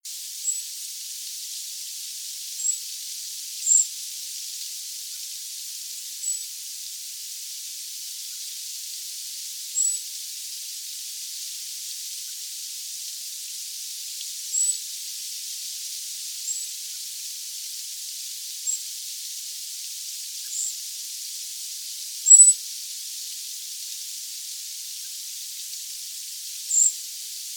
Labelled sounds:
Common Blackbird (Turdus merula)
- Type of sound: call
- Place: Gedser, Kroghage, Denmark
- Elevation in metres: 3
- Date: 2017-11-04 09:41
- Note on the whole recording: Call from two birds in heavy/dense foliage. Filtering option 'high pass' used in Audacity. In addition, a volume increase applied